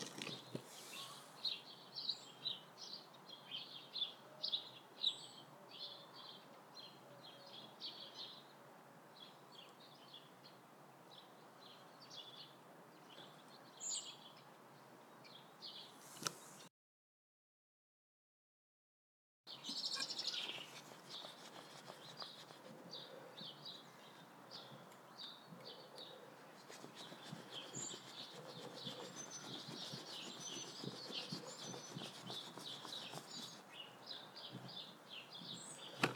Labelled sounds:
House Sparrow (Passer domesticus)
- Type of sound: call
- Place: Bobingen / Schwettinger -in Bayern, Germany
- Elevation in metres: 516
- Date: 2022-02-04